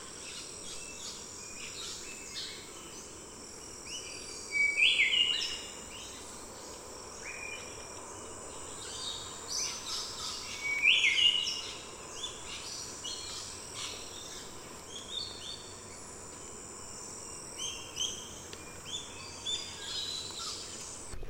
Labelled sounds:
Arafura Shrikethrush (Colluricincla megarhyncha)
- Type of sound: song
- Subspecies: griseata
- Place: Julatten, Mareeba Shire, Queensland, Australia
- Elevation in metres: 1000
- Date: 2000-10-30 04:55
- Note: songs 2